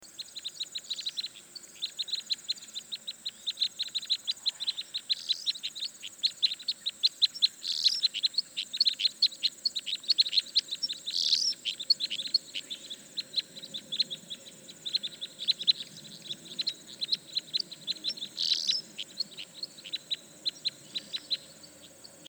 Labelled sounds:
Red Crossbill (Loxia curvirostra)
- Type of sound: call, song
- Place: Lancy Brook Wetlands Brookline / Mason, Hillsborough County, New Hampshire, United States
- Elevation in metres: 110
- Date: 2020-08-04 10:30